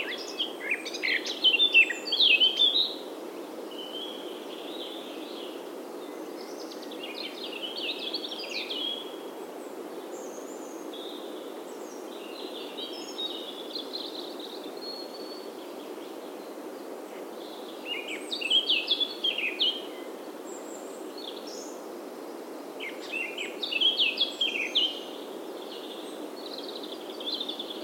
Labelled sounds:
Eurasian Blackcap (Sylvia atricapilla)